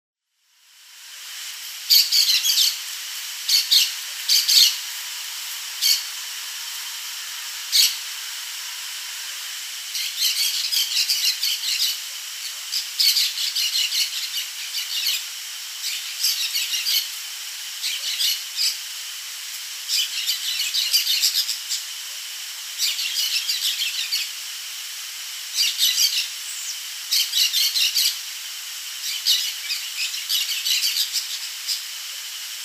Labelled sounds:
Orange-chinned Parakeet (Brotogeris jugularis)
- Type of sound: song, Reclamo de suplica por alimento
- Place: El Eden del Combeima, Ibagué, Tolima, Colombia
- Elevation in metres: 1600
- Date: 2022-11-19 15:14